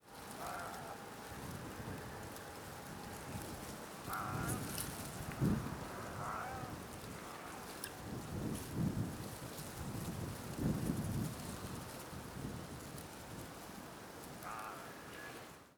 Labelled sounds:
Little Egret (Egretta garzetta)
- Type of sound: call
- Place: Santa Maria (near Tavira), Tavira, Faro, Portugal
- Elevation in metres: 0
- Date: 2019-11-08 11:29